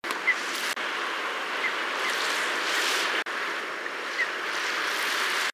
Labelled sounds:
Red Knot (Calidris canutus)
- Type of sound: alarm call, flight call
- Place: Nowy Dwór Gdański County, Pomeranian Voivodeship, Poland
- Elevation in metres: 0
- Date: 2013-09-05 17:00
- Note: 3 different taking off birds